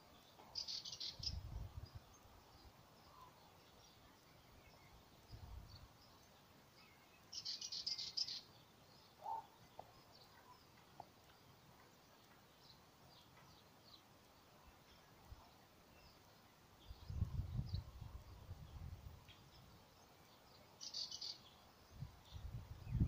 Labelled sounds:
Sardinian Warbler (Curruca melanocephala)
- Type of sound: alarm call
- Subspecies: melanocephala
- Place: Migjorn (near Llucmajor), Illes Balears, Illes Balears, Spain
- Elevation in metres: 180
- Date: 2021-06-20 14:30